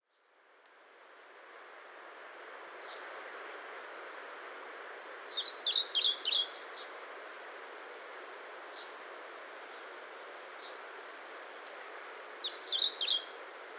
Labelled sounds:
European Pied Flycatcher (Ficedula hypoleuca)
- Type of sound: song
- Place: Landsort, Nynäshamn Municipality, Stockholms län, Sweden
- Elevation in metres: 10
- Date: 2022-06-06 10:30